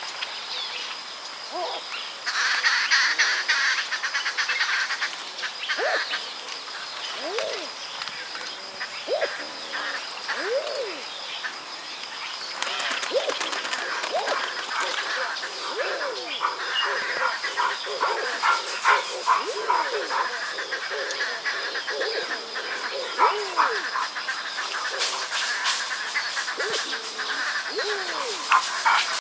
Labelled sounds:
Arrow-marked Babbler (Turdoides jardineii)
- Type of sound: song